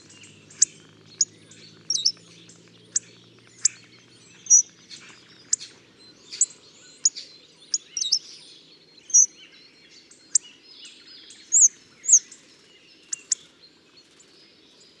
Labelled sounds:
Hawfinch (Coccothraustes coccothraustes)
- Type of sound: call, song
- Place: Penderi, Valles pagasts, Latvia
- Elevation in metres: 40
- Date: 2006-04-28 06:34